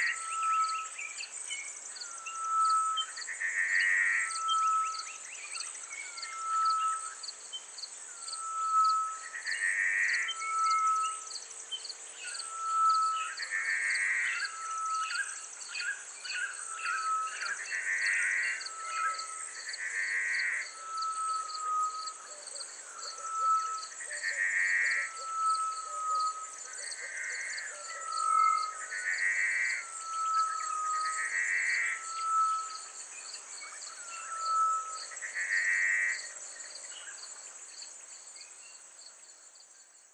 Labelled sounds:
Turati's Boubou (Laniarius turatii)
- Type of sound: song